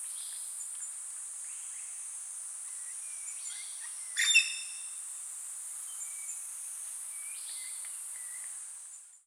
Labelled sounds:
Andaman Woodpecker (Dryocopus hodgei)
- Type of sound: call
- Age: adult
- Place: Kala Pathar, Andaman and Nicobar Islands, India
- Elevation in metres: 80
- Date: 2022-12-16 11:30